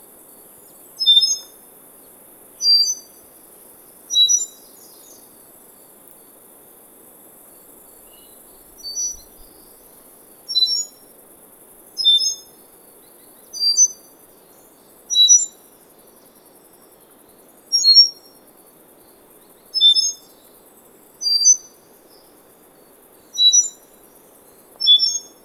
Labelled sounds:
Andean Solitaire (Myadestes ralloides)
- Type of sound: song